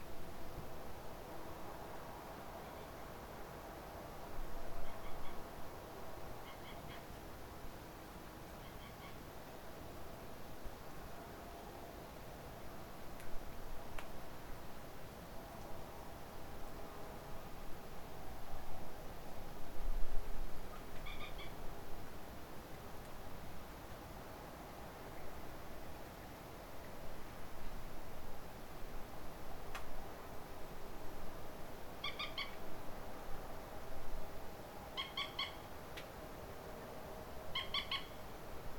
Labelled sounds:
Common Moorhen (Gallinula chloropus)
- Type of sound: nocturnal flight call
- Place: Clevedon, North Somerset, England, United Kingdom
- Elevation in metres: 10
- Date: 2020-06-16 02:50